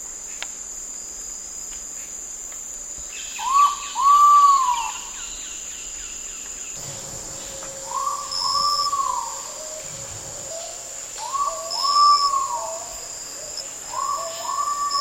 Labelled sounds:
Ivory-breasted Pitta (Pitta maxima)
- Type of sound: song